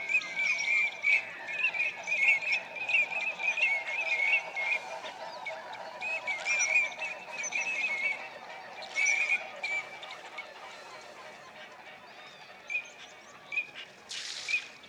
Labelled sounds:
Eurasian Teal (Anas crecca)